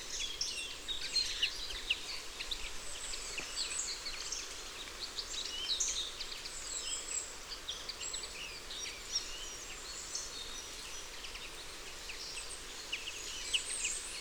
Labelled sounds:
Common Linnet (Linaria cannabina)
- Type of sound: song